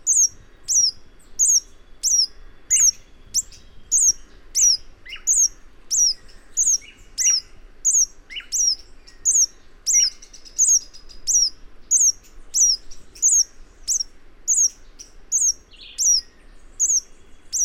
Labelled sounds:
Scale-throated Hermit (Phaethornis eurynome)
- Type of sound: song